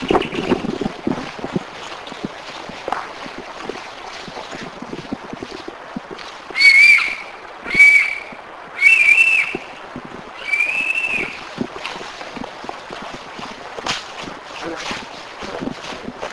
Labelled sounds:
Black-and-chestnut Eagle (Spizaetus isidori)
- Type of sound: song
- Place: San Isidro - Andes, Venezuela
- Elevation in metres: 1500